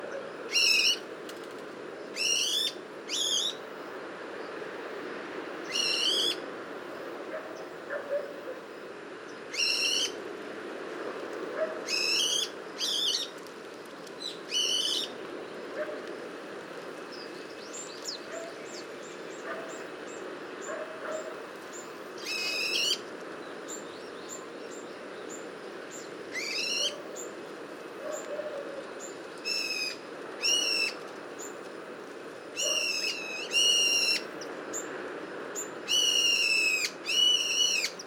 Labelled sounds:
Brown-eared Bulbul (Hypsipetes amaurotis)
- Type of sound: call
- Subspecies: nagamichii
- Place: Orchid Island, Taiwan
- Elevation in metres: 40
- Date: 2020-04-19 06:30